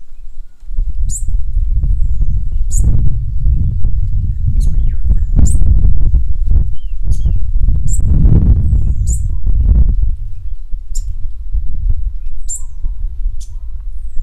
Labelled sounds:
Metallic-green Tanager (Tangara labradorides)
- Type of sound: call